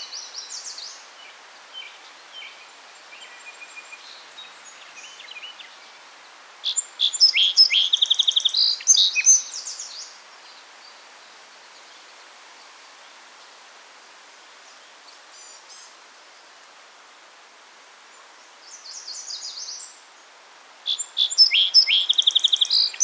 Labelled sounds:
Song Sparrow (Melospiza melodia)
- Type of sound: song